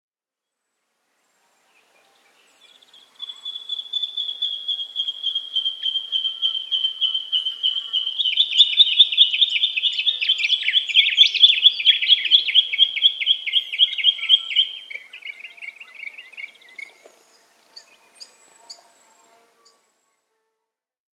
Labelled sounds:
White-browed Treecreeper (Climacteris affinis)
- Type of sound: song
- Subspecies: affinis
- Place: Bowra Station, near Cunnamulla, Queensland, Australia
- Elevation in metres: 200
- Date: 2015-10-14 09:00